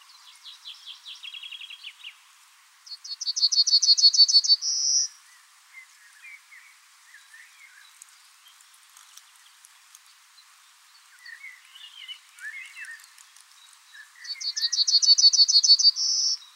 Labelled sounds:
Yellowhammer (Emberiza citrinella)
- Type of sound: song